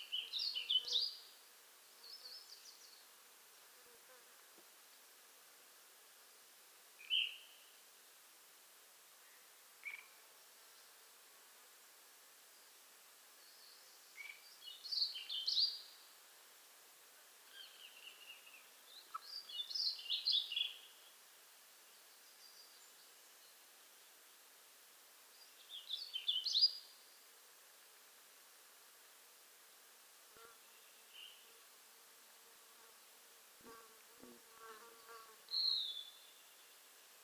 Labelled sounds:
Ash-throated Flycatcher (Myiarchus cinerascens)